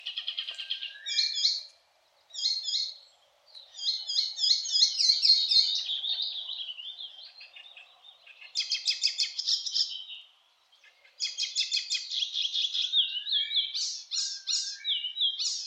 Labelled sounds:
Icterine Warbler (Hippolais icterina)
- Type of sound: song
- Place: Överboda, Umeå Municipality, Västerbottens län, Sweden
- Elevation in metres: 110
- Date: 2021-05-29 09:30